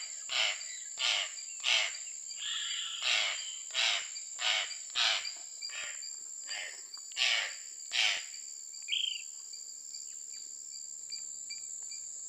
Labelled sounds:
Purplish Jay (Cyanocorax cyanomelas)
- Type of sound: call